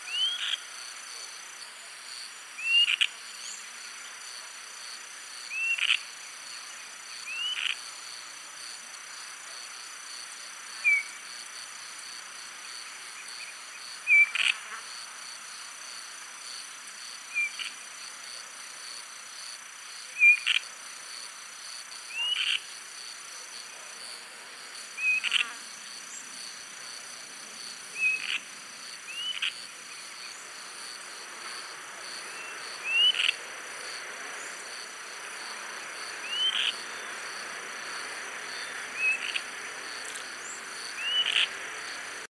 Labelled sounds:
White-tailed Kite (Elanus leucurus)